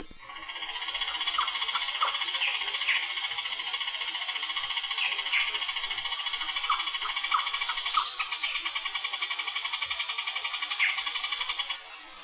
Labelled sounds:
Ringed Kingfisher (Megaceryle torquata)
- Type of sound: call
- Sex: male
- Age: adult
- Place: Camp Site Sepriato2, Cusco, coordinates-11.49, -72.47, Peru
- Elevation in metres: 400
- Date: 2007-07-21 10:30
- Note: Calls of a male kingfisher perched 2 m high on a dead tree, near a branch of the Río Camisea. Possibly nesting, a female seen next day on the same spot